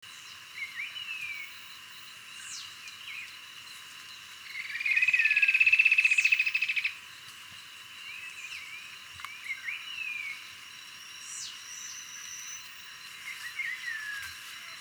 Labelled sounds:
Slate-colored Grosbeak (Saltator grossus)
- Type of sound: song
- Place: Açailândia, Açailândia, Maranhão, Brazil
- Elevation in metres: 240
- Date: 2019-01-25 05:30
- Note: FCF 2590